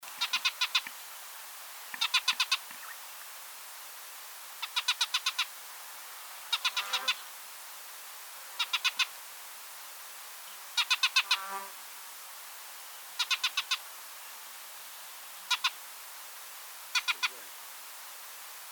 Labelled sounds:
Eurasian Tree Sparrow (Passer montanus)
- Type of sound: call
- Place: Elsen Tasarkhai wetland, Tariat, Arkhangai, Mongolia
- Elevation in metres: 2100
- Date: 2018-06-17 15:28